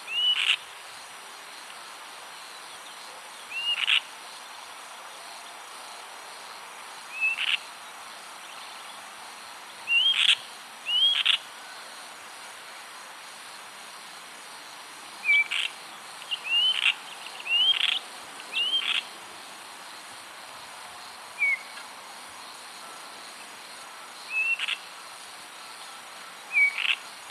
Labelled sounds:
White-tailed Kite (Elanus leucurus)